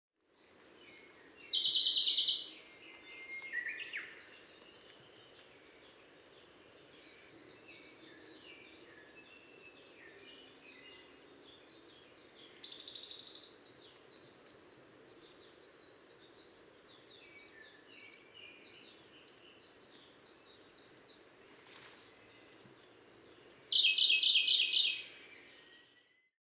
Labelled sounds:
Siberian Blue Robin (Larvivora cyane)
- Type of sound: song
- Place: Karuizawa forest, Nagano Prefecture, Japan
- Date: 2015-05-17 16:30